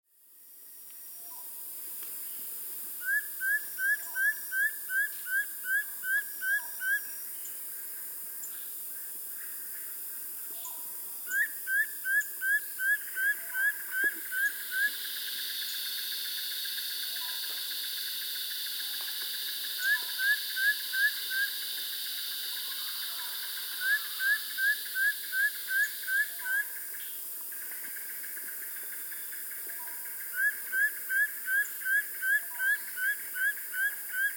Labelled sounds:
Forest Wood Hoopoe (Phoeniculus castaneiceps)
- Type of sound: song
- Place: Atewa Range, Ghana
- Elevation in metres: 800
- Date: 2017-11-12 10:42